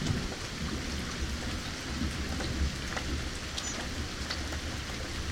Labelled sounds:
Spotted Flycatcher (Muscicapa striata)
- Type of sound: nocturnal flight call
- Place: Saint-Junien, Haute-Vienne, Nouvelle-Aquitaine, France
- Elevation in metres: 220
- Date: 2022-08-17 02:06